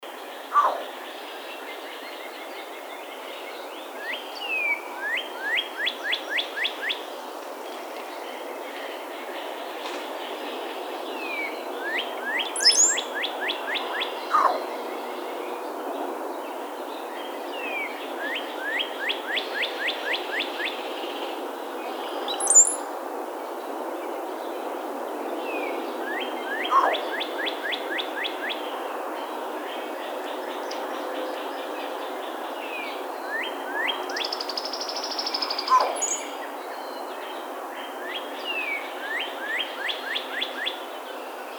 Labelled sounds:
Green Heron (Butorides virescens)
- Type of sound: call
- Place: Elsen's Hill, DuPage County, Illinois, United States
- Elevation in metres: 240
- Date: 2016-05-22 06:48